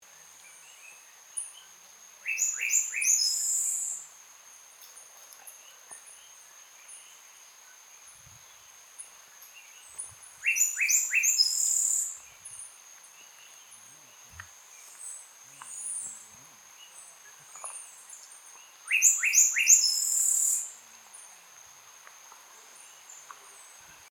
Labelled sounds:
Greater Antillean Bullfinch (Melopyrrha violacea)
- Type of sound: song
- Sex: male
- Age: adult
- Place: Rio Abajo State Forest, Puerto Rico
- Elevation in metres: 340
- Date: 2023-02-14 17:30
- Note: About 15m away in bamboo stand within rainforest